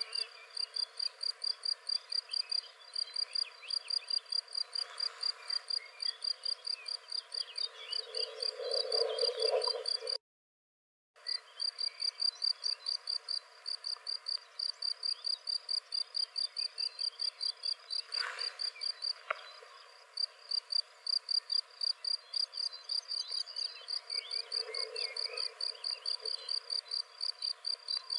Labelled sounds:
Field Cricket (Gryllus campestris)
- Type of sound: song